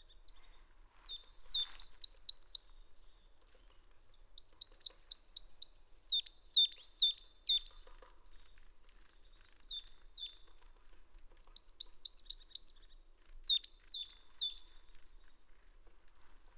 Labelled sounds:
Coal Tit (Periparus ater)
- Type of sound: song